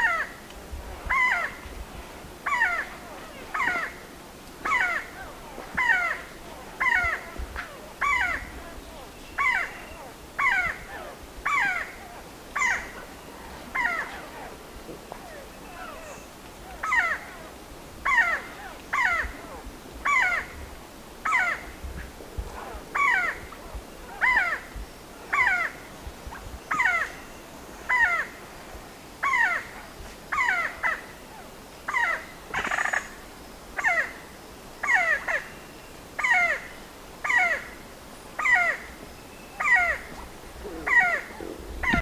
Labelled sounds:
Powerful Woodpecker (Campephilus pollens)
- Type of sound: call